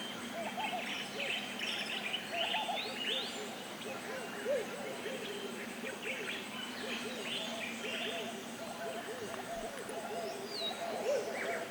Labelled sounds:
White-backed Night Heron (Gorsachius leuconotus)
- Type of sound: song